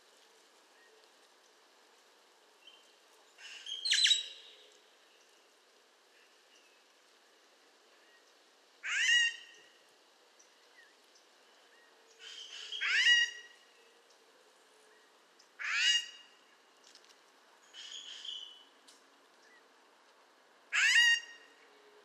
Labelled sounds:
Mexican Cacique (Cassiculus melanicterus)